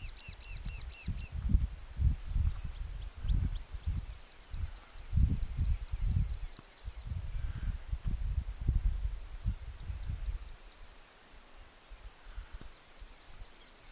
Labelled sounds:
Rufous-eared Warbler (Malcorus pectoralis)
- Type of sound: call